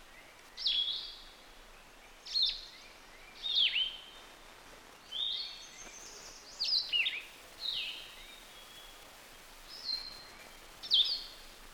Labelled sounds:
Blue-headed Vireo (Vireo solitarius)
- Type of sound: song